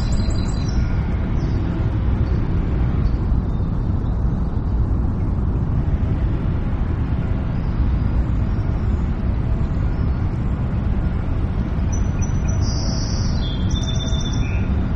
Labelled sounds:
Song Sparrow (Melospiza melodia)
- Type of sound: song